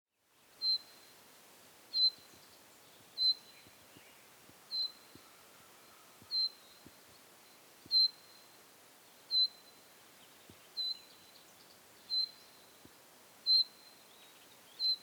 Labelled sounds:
Common Chaffinch (Fringilla coelebs)
- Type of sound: call
- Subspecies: transcaspia
- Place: Khakestar, Razavi Khorasan Province, Iran
- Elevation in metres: 1800
- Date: 2022-05-02 12:00
- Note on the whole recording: Same bird as XC745662 and XC745663. High-pass filtered. sd702 + me66